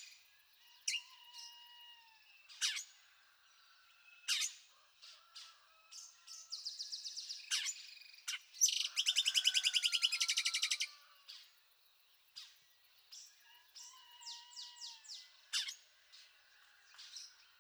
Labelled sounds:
White-throated Towhee (Melozone albicollis)
- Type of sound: dawn song